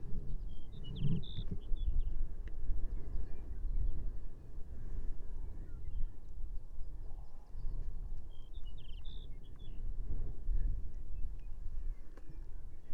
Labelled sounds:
Sagebrush Sparrow (Artemisiospiza nevadensis)
- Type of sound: some wind noise, song
- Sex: male
- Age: adult
- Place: Sixteenmile Creek, Elko County, Nevada, United States
- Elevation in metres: 1857
- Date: 2022-05-27 08:30
- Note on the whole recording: This bird was singing from the top of a Big Sagebrush, approximately 1 meter from the ground and 25 meters from me. The wind was strong and the habitat is a large sagebrush basin with forbs and bunch grasses